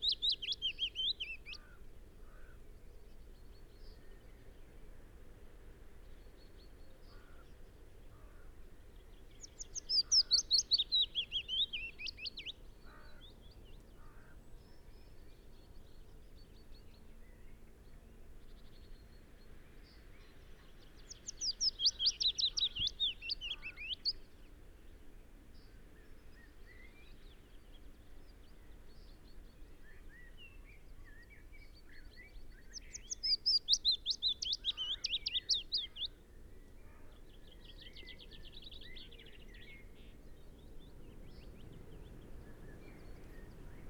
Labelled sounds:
Willow Warbler (Phylloscopus trochilus)
- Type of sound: song